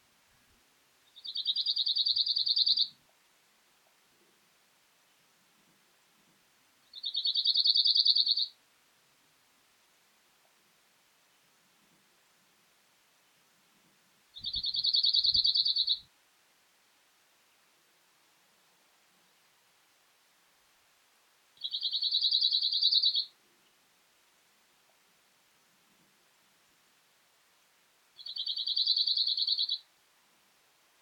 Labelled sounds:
Cirl Bunting (Emberiza cirlus)
- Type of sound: song
- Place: Azat-le-Ris, Haute-Vienne, Nouvelle-Aquitaine, France
- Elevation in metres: 220
- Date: 2018-11-01 10:18